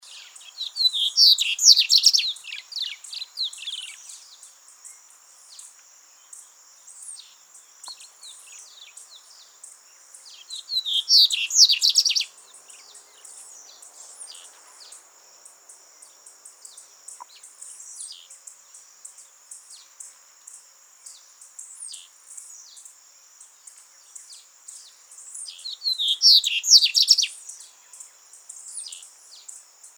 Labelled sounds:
Double-collared Seedeater (Sporophila caerulescens)
- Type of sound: song
- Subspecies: caerulescens
- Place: Reserva Ecológica de Guapiaçu, RJ, Brazil
- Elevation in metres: 35
- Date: 2005-04-10 10:10
- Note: Male. Response to playback